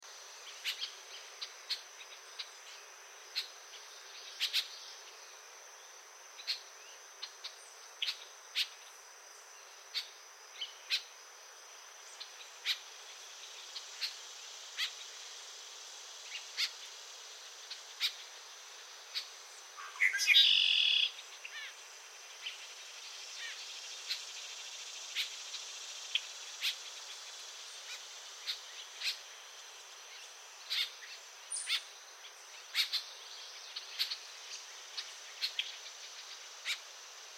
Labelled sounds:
Red-winged Blackbird (Agelaius phoeniceus)
- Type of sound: call
- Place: Huntingdon Valley, PA, United States
- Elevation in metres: 50
- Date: 2010-07-06